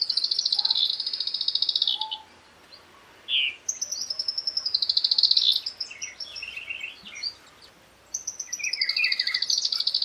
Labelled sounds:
Fork-tailed Flycatcher (Tyrannus savana)
- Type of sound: song